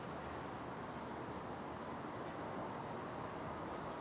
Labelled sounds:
Redwing (Turdus iliacus)
- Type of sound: call, flight call
- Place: Arnhem, Arnhem, Gelderland, Netherlands
- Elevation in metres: 10
- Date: 2015-11-11 02:00